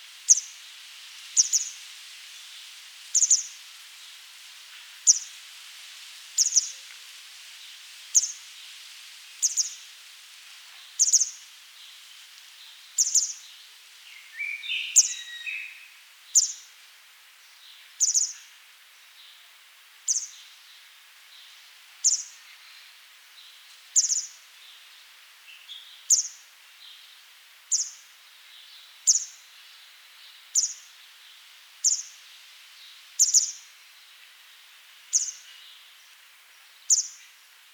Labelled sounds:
Grey Wagtail (Motacilla cinerea)
- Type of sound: begging call